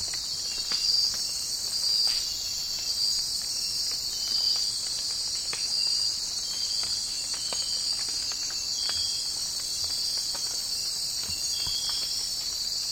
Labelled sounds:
Spectacled Owl (Pulsatrix perspicillata)